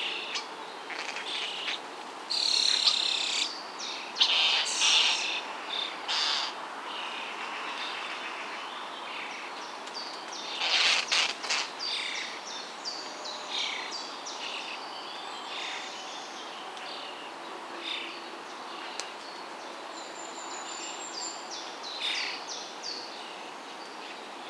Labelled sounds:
Common Starling (Sturnus vulgaris)